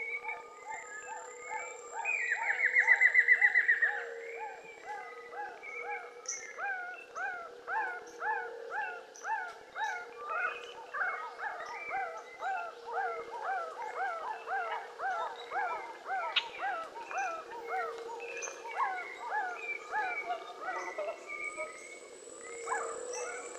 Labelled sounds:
Black-tailed Trogon (Trogon melanurus)
- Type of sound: song